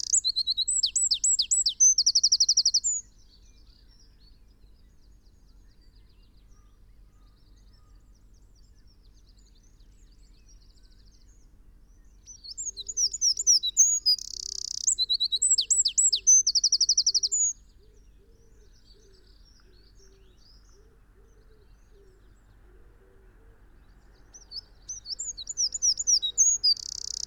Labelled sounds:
Eurasian Wren (Troglodytes troglodytes)
- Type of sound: song